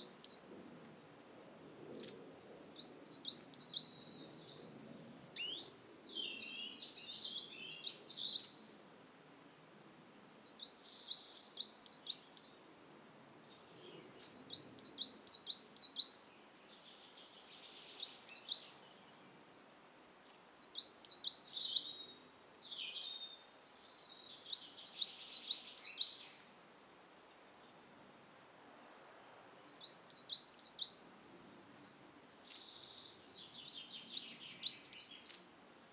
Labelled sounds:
Coal Tit (Periparus ater)
- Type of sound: song